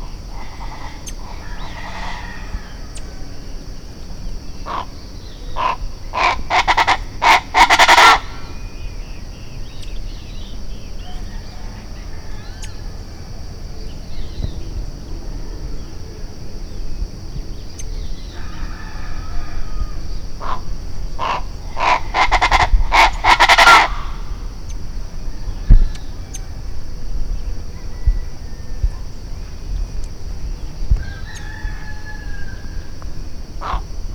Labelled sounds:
Colombian Chachalaca (Ortalis columbiana)
- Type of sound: song